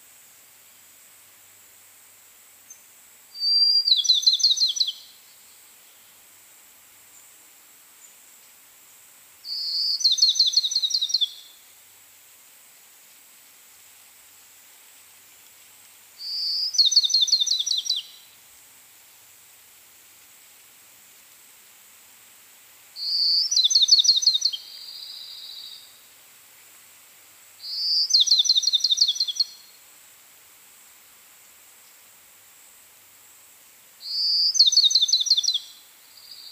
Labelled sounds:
Bachman's Sparrow (Peucaea aestivalis)
- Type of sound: song